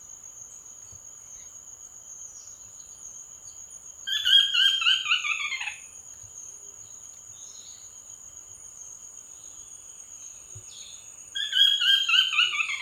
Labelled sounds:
Buff-throated Foliage-gleaner (Automolus ochrolaemus)
- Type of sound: song